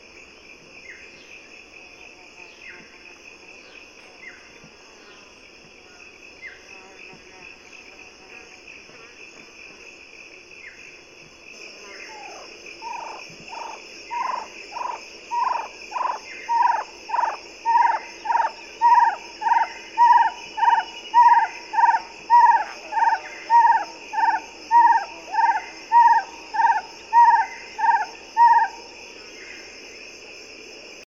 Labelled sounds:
African Barred Owlet (Glaucidium capense)
- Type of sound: song